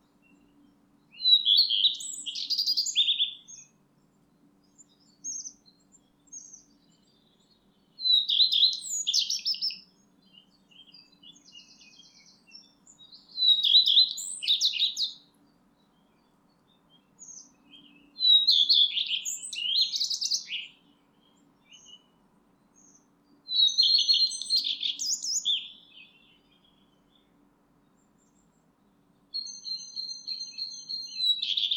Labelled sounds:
Common Redstart (Phoenicurus phoenicurus)
- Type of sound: song